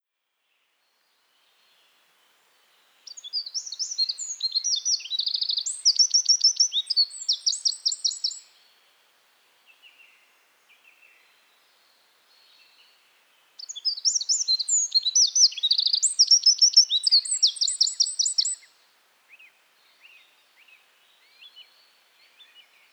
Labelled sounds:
Eurasian Wren (Troglodytes troglodytes)
- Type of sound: song
- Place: Vihtra, Põhja-Pärnumaa Rural Municipality, Pärnu County, Estonia
- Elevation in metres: 40
- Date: 2022-04-16 08:30